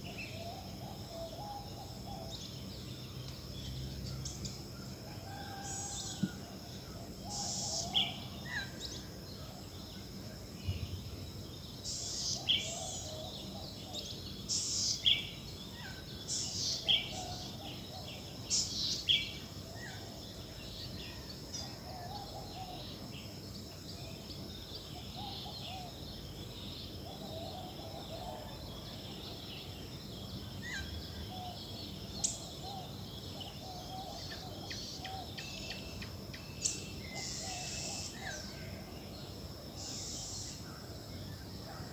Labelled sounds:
Golden-headed Cisticola (Cisticola exilis)
- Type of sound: song